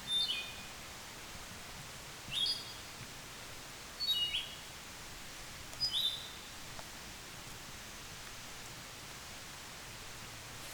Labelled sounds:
Andean Solitaire (Myadestes ralloides)
- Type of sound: song